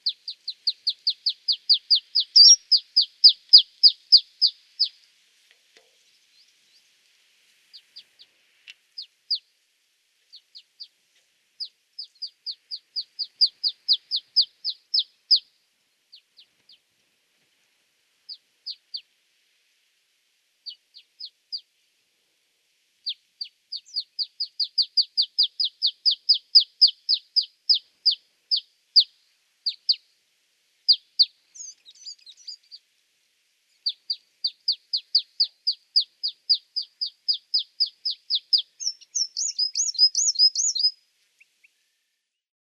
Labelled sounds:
Malachite Sunbird (Nectarinia famosa)
- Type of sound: song